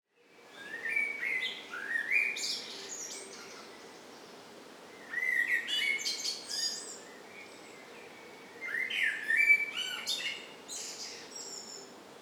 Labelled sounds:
Common Blackbird (Turdus merula)
- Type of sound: song
- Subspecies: aterrimus
- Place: Chamestan Jungle, Chammaz Kola, Nur, Mazandaran Province, Iran
- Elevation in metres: 0
- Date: 2022-05-21 15:25